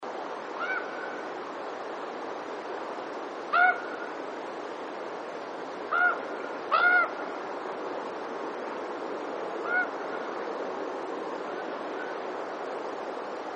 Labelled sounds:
Northern Raven (Corvus corax)
- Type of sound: call
- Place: Narvak Lake north, Gates of the Arctic National Preserve, AK, United States
- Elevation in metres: 180
- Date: 2014-06-11 17:12